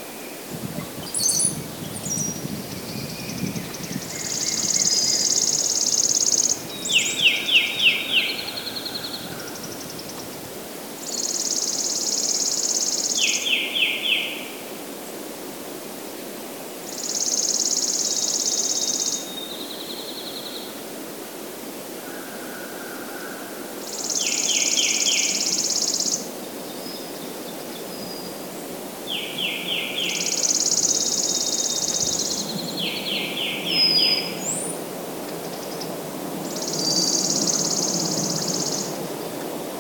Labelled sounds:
Chipping Sparrow (Spizella passerina)
- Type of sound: song